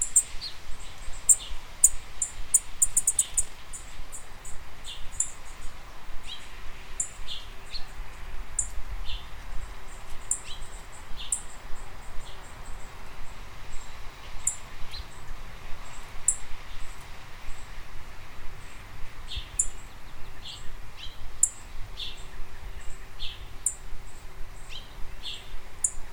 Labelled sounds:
Chipping Sparrow (Spizella passerina)
- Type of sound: call